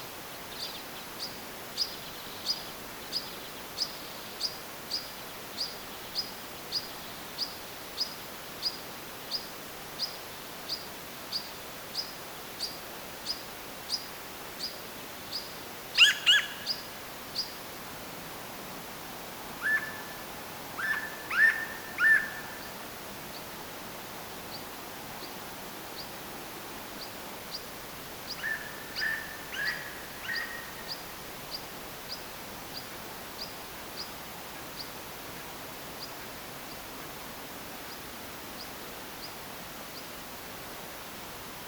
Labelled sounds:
Siberian Jay (Perisoreus infaustus)
- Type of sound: call